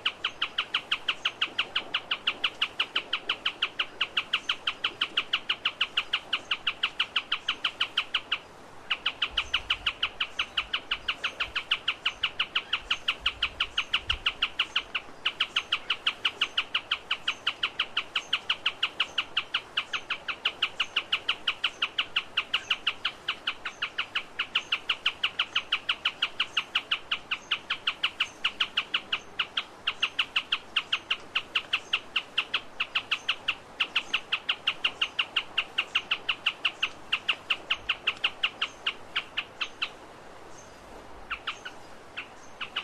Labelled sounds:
White-crowned Tapaculo (Scytalopus atratus)
- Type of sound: song